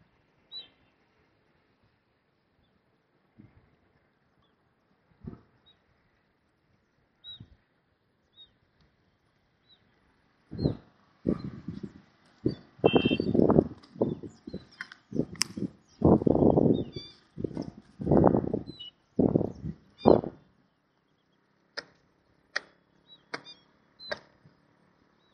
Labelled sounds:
River Tern (Sterna aurantia)
- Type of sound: call